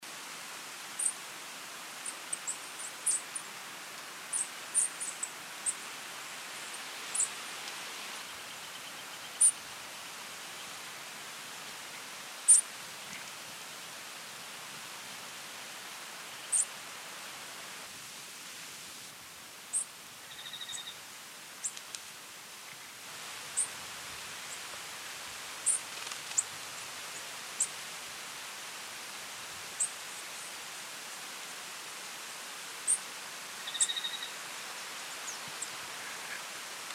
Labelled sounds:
Scarlet-bellied Mountain Tanager (Anisognathus igniventris)
- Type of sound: call, song
- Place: Corani, Chapare, Cochabamba, Bolivia
- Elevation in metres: 3300
- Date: 2021-02-23 16:50
- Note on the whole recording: DCB 829-1, aggressive call at 1:00 and 1:55